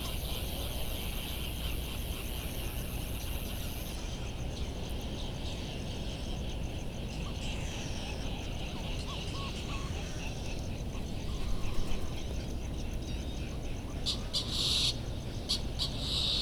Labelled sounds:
Bonin Petrel (Pterodroma hypoleuca)